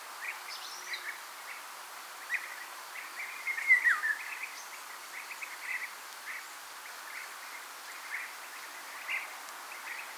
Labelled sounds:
European Bee-eater (Merops apiaster)
- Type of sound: call